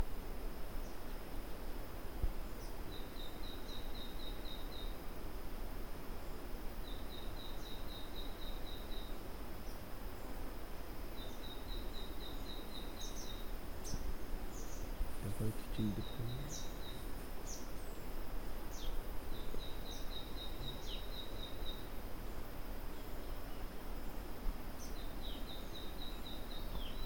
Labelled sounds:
Rwenzori Apalis (Oreolais ruwenzorii)
- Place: Rwenzori Mountains, Western Region, Uganda
- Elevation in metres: 1800
- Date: 2023-06-26 11:00